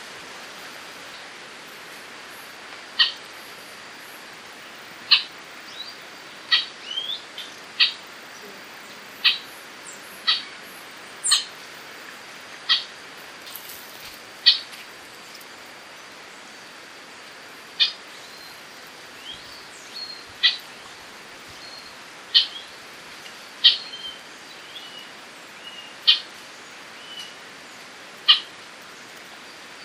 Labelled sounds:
Planalto Foliage-gleaner (Syndactyla dimidiata)
- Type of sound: song